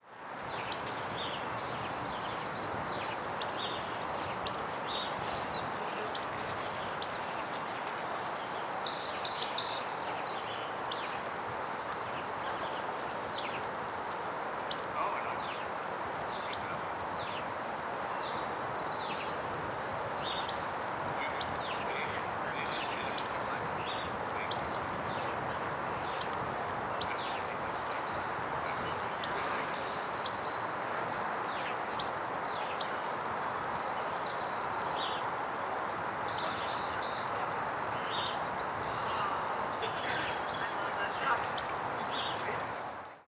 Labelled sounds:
American Grey Flycatcher (Empidonax wrightii)
- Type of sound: call
- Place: Mad River Rd dairy, Arcata, Humboldt County, California, United States
- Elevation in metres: 10
- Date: 2024-01-28 8:30
- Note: Quiet calls from a continuing rarity. The bird was low down in a bramble patch adjacent to the dairy